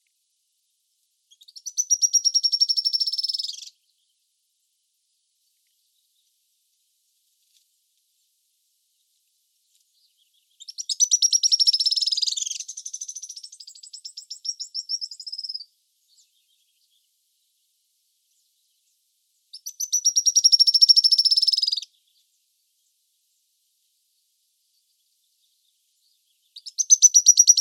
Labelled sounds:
Bolivian Spinetail (Cranioleuca henricae)
- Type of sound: call, song
- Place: Along road down to the Río Khatu; near Inquisivi, La Paz, Bolivia
- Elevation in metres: 2300
- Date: 2015-05-11 08:30